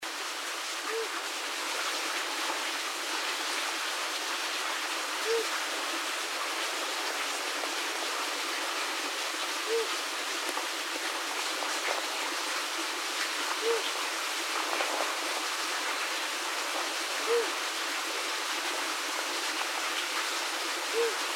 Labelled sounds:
Flammulated Owl (Psiloscops flammeolus)
- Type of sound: song
- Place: Cerro San Felipe, Oaxaca, Mexico
- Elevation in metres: 3000
- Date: 2009-01-28 19:00